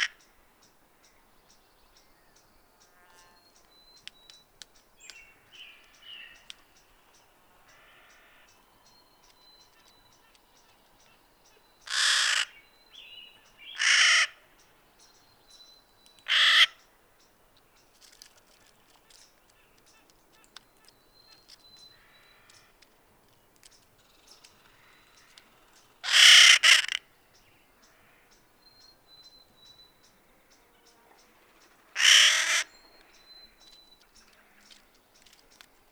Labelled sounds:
Clark's Nutcracker (Nucifraga columbiana)
- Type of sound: call